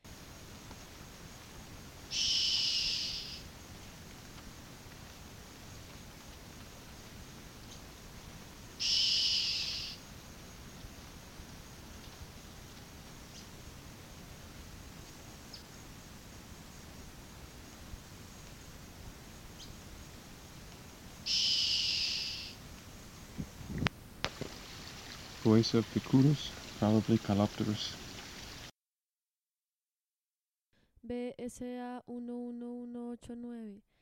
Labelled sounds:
Lita Woodpecker (Piculus litae)
- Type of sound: call
- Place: Risaralda, Alto de Pisones, Colombia
- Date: 1993-04-14